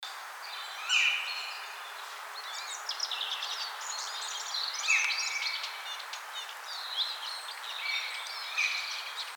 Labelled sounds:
Black Woodpecker (Dryocopus martius)
- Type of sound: call
- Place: Dwingelderveld, Drenthe, Netherlands
- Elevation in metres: 5
- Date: 2009-04-01